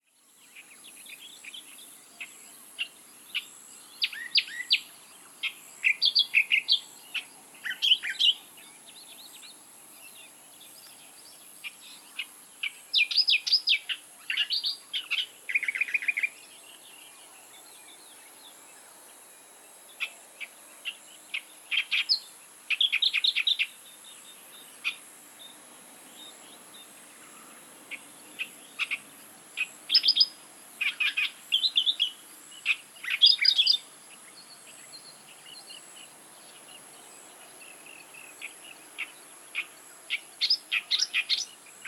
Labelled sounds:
Australian Reed Warbler (Acrocephalus australis)
- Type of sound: call, song
- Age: adult
- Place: Kununurra, Shire of Wyndham-East Kimberley, Western Australia, Australia
- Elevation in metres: 40
- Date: 2019-12-11 06:14
- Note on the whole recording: Singing from reeds along edge of Lily Creek Lagoon. Song of birds at this location are quite different to those of southern Australia, and can be mistaken for Oriental Reed Warbler. Clarification of what species these reed warblers are at this location is required. Recording amplified (to -6 dB), noise removal (3dB), high pass filter (to 1000 Hz; 6 dB) using Audacity